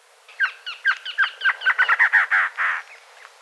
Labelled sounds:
Silvery-cheeked Antshrike (Sakesphorus cristatus)
- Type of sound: song
- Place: Boa Nova, BA - dry forest, Brazil
- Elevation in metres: 650
- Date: 2004-09-15 00:00